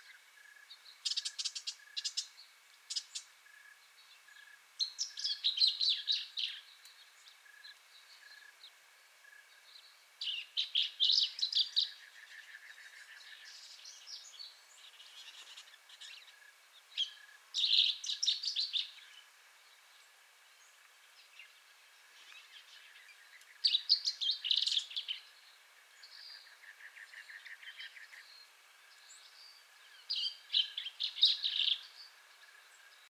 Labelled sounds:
Green-tailed Towhee (Pipilo chlorurus)
- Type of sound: song